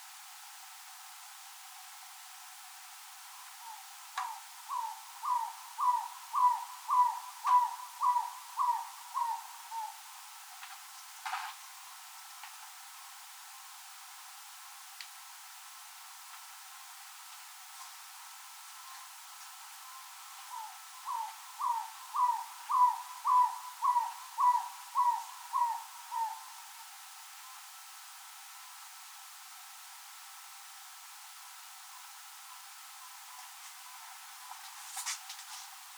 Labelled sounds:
African Barred Owlet (Glaucidium capense)
- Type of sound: song